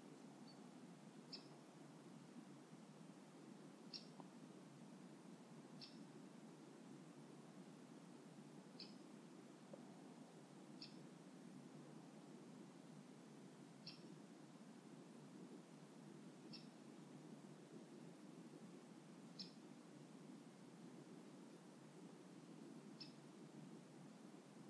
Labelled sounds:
Great Spotted Woodpecker (Dendrocopos major)
- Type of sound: alarm call